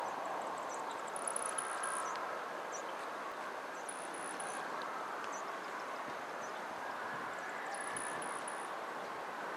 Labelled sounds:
Yellow Bishop (Euplectes capensis)
- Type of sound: song
- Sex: male
- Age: adult
- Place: Makana Local Municipality (near Grahamstown), Western District, Eastern Cape, South Africa
- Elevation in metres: 650
- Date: 2020-02-25 08:00
- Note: Male bird singing from a bush surrounded by grassland in the early morning in mid summer. Traffic sounds from the busy highway nearby were partially filtered out